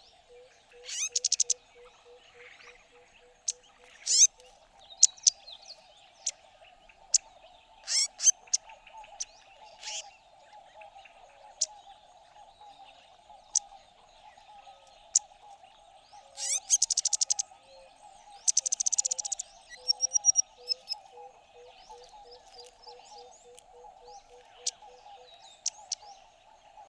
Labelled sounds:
Foxy Cisticola (Cisticola troglodytes)